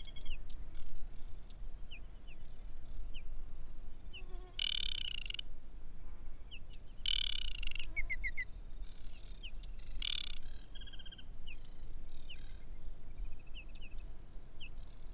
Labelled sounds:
Aquatic Warbler (Acrocephalus paludicola)
- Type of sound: song